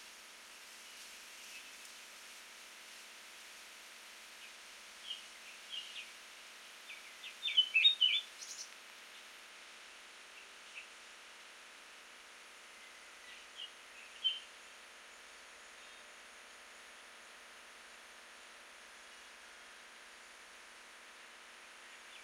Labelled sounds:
Japanese Thrush (Turdus cardis)
- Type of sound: song